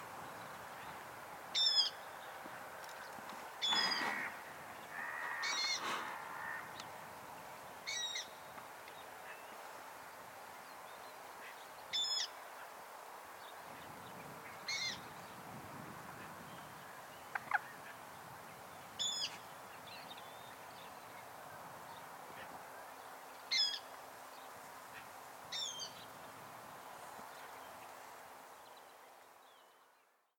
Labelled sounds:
Water Rail (Rallus aquaticus)
- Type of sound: call
- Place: Pilmore, County Cork, Ireland
- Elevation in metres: 0
- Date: 2020-01-24 14:23
- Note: Calls from an unseen Water Rail in an area of sedge marsh. High pass filter applied below 1.5kHz